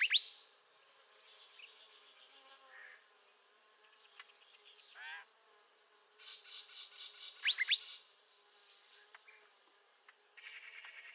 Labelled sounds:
Curve-billed Thrasher (Toxostoma curvirostre)
- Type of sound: call